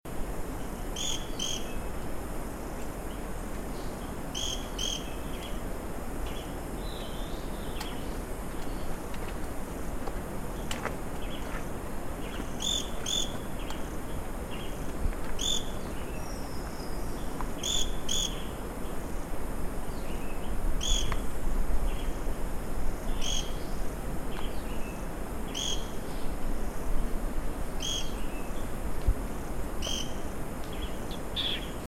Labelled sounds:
Scale-crested Pygmy Tyrant (Lophotriccus pileatus)
- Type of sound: song
- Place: Cusco; Manu Road, Cock-of-the-Rock Lodge, Peru
- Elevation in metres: 1350
- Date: 2011-11-04 07:00